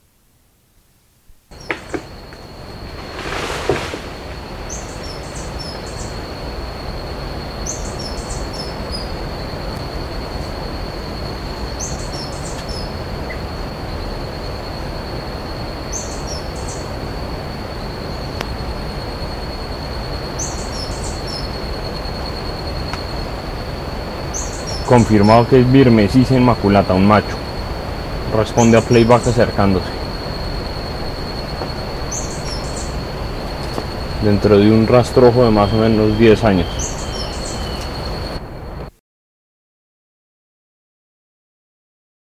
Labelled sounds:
Blue-lored Antbird (Percnostola immaculata)